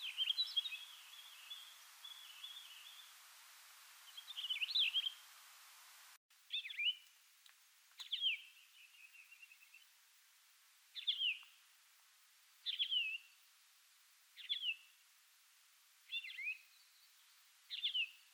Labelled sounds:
Cassin's Finch (Haemorhous cassinii)